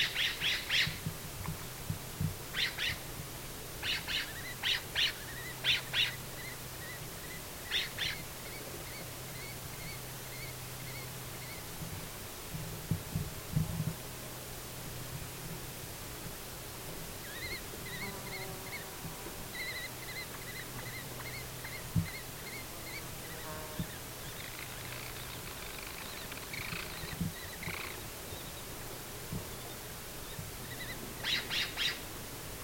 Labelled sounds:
American Kestrel (Falco sparverius)
- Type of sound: call
- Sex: female, male
- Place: Mile 0.75, Upper Big Tujunga Canyon Road, San Gabriel Mountains, Los Angeles County, California, United States
- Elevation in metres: 1100
- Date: 2016-02-26 09:20
- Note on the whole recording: Apparent female solicitation calls and sounds of mating by American kestrels. A loud western (California) scrub jay is also audible. Recorded in an area of chaparral recovering from the Station Fire in 2009. Most of the live vegetation in the area is chamise. Equipment: Sony PCM-M10, Sennheiser ME62, Telinga 22 inch dish. Modifications to the file: cropped